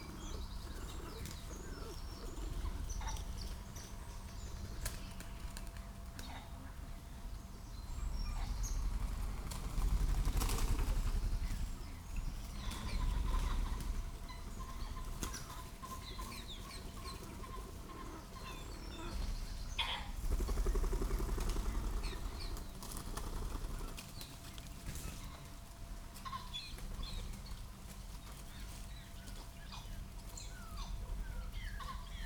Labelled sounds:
Common Pheasant (Phasianus colchicus)